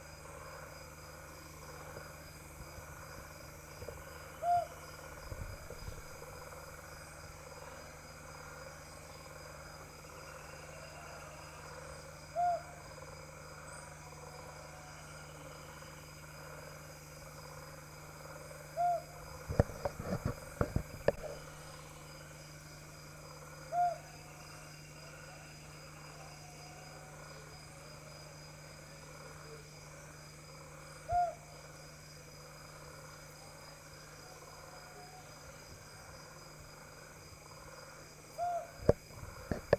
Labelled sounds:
Pemba Scops Owl (Otus pembaensis)
- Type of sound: song